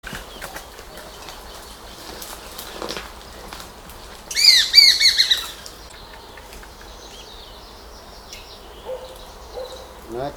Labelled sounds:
Japanese Sparrowhawk (Accipiter gularis)
- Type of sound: alarm call
- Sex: female
- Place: Sosnovka, Spasskiy rayon, Primorskiy kray, Russian Federation
- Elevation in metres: 70
- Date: 2016-05-28 10:00